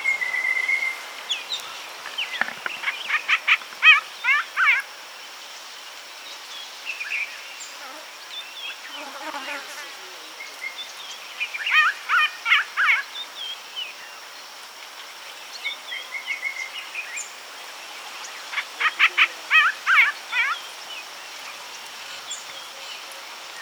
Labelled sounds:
Yellow-bellied Greenbul (Chlorocichla flaviventris)
- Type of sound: song